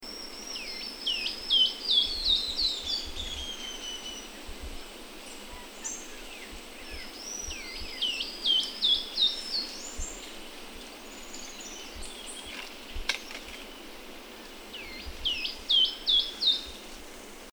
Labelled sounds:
Long-winged Antwren (Myrmotherula longipennis)
- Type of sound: song
- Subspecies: paraensis
- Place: Rebio do Gurupi, Brazil
- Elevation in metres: 80
- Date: 2018-06-24 12:00